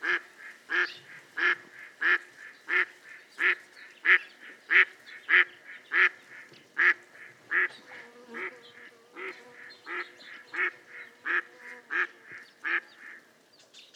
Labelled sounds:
Mexican Duck (Anas diazi)
- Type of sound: call